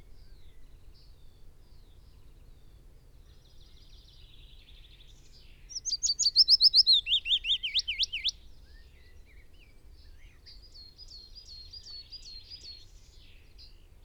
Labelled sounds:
Willow Warbler (Phylloscopus trochilus)
- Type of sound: song